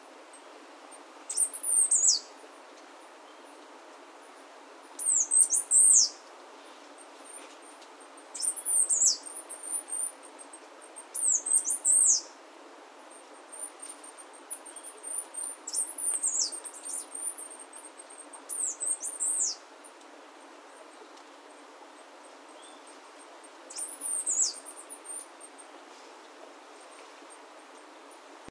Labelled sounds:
White-browed Brushfinch (Arremon torquatus)
- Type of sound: song